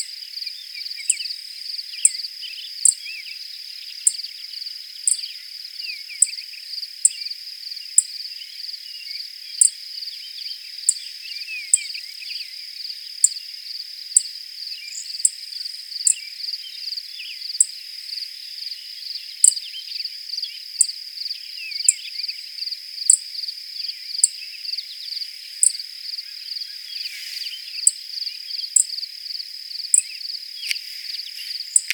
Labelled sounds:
Grasshopper Sparrow (Ammodramus savannarum)